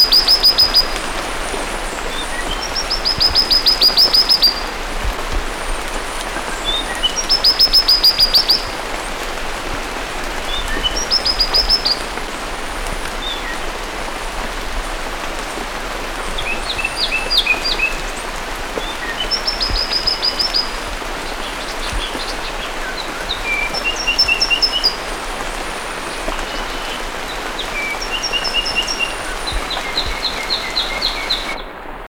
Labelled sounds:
Sepia-brown Wren (Cinnycerthia olivascens)
- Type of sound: song